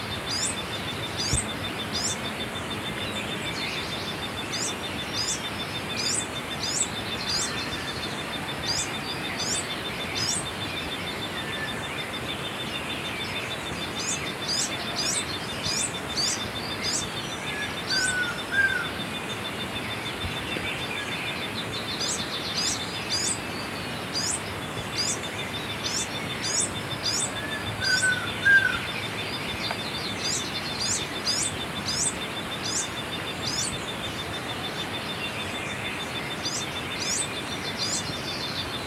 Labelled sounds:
Rufous-chested Tanager (Thlypopsis ornata)
- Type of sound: dawn song